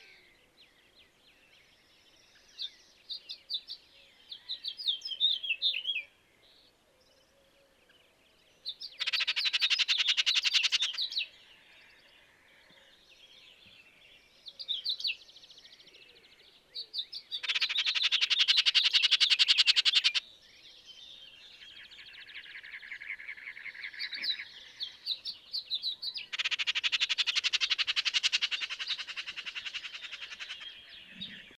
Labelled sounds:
Bullock's Oriole (Icterus bullockii)